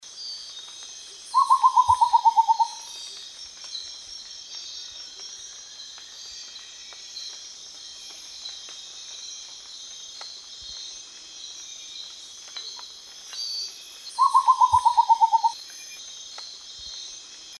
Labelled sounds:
Rufous Potoo (Nyctibius bracteatus)
- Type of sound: song
- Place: Shiripuno Amazon Lodge, Huaorani reserve, border of Orellana and Pastaza, Ecuador
- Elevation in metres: 300
- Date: 2009-02-26 05:55
- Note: Background noise filtered out